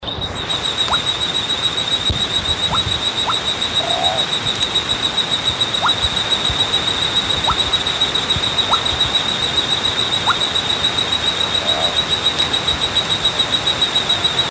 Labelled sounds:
Pauraque (Nyctidromus albicollis)
- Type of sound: call
- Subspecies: albicollis
- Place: Azuay: upper Yunguilla Valley, Ecuador
- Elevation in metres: 1650
- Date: 2000-04-16 5:50